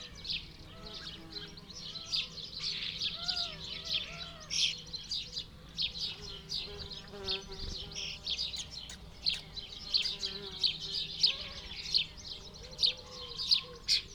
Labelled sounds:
Common Starling (Sturnus vulgaris)